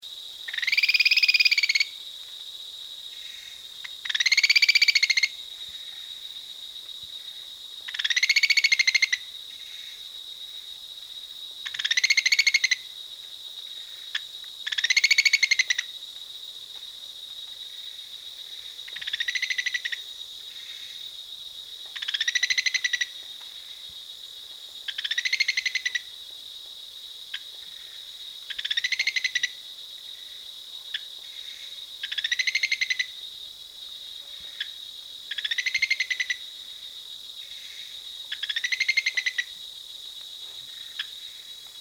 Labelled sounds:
White-eyed Tody-Tyrant (Hemitriccus zosterops)
- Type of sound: call?
- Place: Yasuní Research Station, Parque Nacional Yasuní, Orellana, Ecuador
- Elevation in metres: 250
- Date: 2010-08-23 11:00